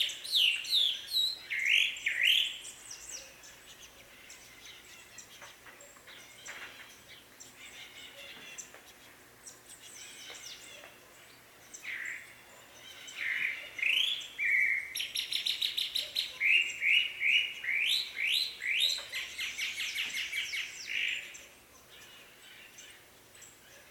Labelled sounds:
Chalk-browed Mockingbird (Mimus saturninus)
- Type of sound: call